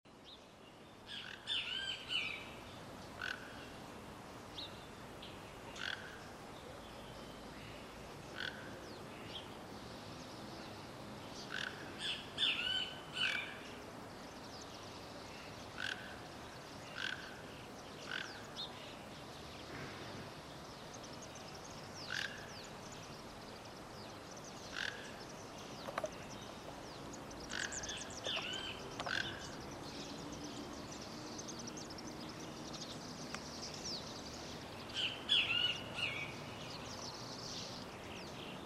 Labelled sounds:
Toco Toucan (Ramphastos toco)
- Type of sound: song
- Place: Atibaia, SP, Brazil
- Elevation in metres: 800
- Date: 2012-02-27 07:30